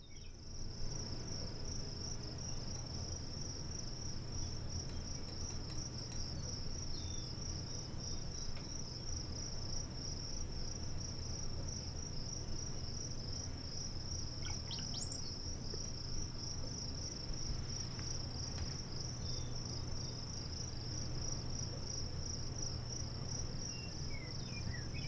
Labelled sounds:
Brown-headed Cowbird (Molothrus ater)
- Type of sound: song
- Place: Kevin Rim, Toole County, Montana, United States
- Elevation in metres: 1200
- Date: 2015-06-03 09:55